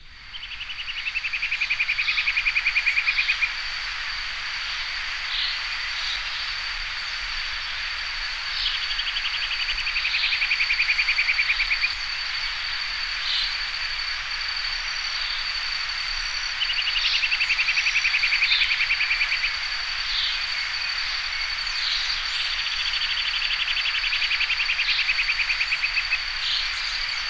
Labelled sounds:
Straight-billed Woodcreeper (Dendroplex picus)
- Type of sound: song
- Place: Samaipata, Bolivia
- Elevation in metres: 1100
- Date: 1994-12-22 06:00
- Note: ID certainty 80%. (Archiv. tape 26 side A track 24 seq. A)